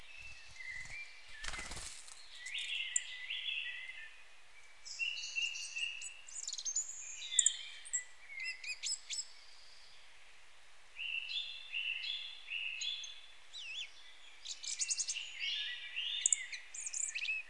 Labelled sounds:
Song Thrush (Turdus philomelos)
- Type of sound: song
- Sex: male
- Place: Gmina Lutowiska, Powiat bieszczadzki, Podkarpackie, Poland
- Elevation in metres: 800
- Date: 2020-05-16 21:40
- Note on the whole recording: mixed forest, automatic record, utipical song (subsong?)